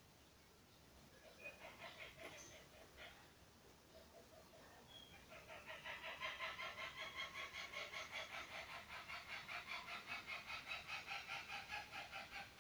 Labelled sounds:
Channel-billed Cuckoo (Scythrops novaehollandiae)